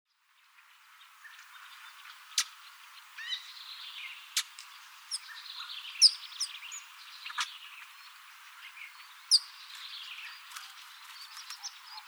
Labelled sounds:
Red-headed Weaver (Anaplectes rubriceps)
- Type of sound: call
- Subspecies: leuconotos
- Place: Kolol Viewpoint, Tambach Escarpment, Kenya
- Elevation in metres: 1600
- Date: 2017-12-10 08:30